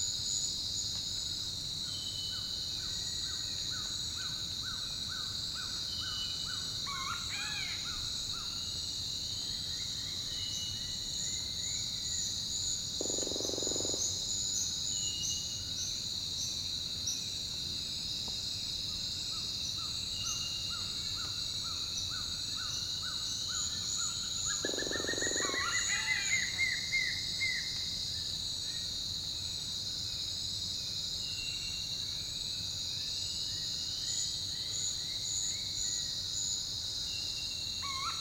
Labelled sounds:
Scaly-breasted Woodpecker (Celeus grammicus)
- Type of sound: song